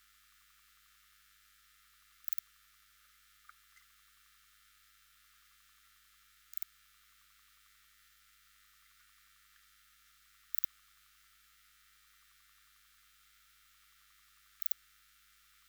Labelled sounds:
Dodecanese Bright Bush-cricket (Poecilimon deplanatus)
- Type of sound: calling song